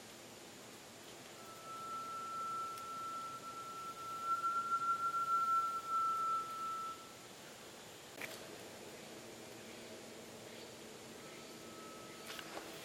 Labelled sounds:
Brazilian Tinamou (Crypturellus strigulosus)
- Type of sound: song